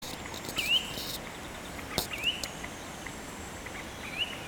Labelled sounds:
Spotted Redshank (Tringa erythropus)
- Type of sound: call
- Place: Fano, Provincia di Pesaro e Urbino, Marche, Italy
- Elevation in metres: 20
- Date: 2017-05-01 17:00
- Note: in a group of ponds